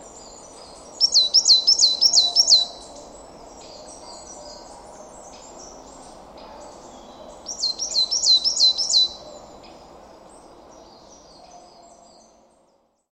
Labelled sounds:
Coal Tit (Periparus ater)
- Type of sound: song